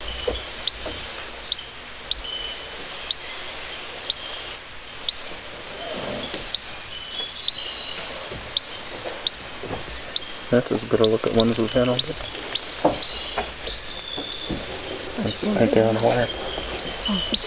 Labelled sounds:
Black-capped Flycatcher (Empidonax atriceps)
- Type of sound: call?
- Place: Bajo Gloria, Genesis II Natural Area, Costa Rica
- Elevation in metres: 2300
- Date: 1992-03-23 16:00